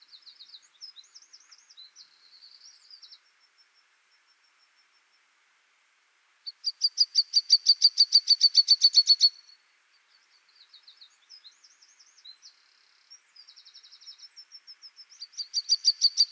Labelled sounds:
Water Pipit (Anthus spinoletta)
- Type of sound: song